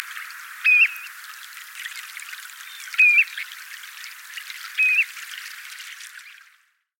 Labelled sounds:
Common Ringed Plover (Charadrius hiaticula)
- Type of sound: flight call
- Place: Chablais de Cudrefin, VD, Switzerland
- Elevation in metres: 420
- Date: 2014-09-18 14:30